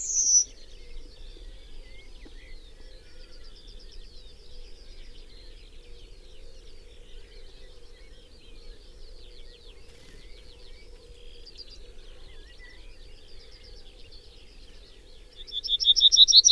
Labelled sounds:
Yellowhammer (Emberiza citrinella)
- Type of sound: song